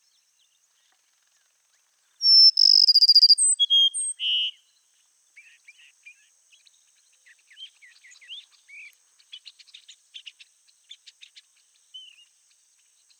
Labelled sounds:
Cassin's Sparrow (Peucaea cassinii)
- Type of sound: song